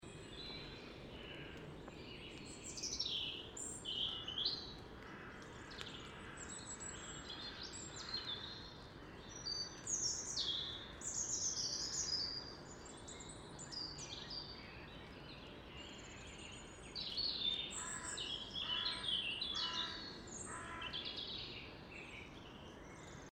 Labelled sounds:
European Robin (Erithacus rubecula)
- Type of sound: song
- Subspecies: melophilus
- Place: London Borough of Haringey (near London), Greater London, England, United Kingdom
- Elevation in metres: 80
- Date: 2019-02-23 06:30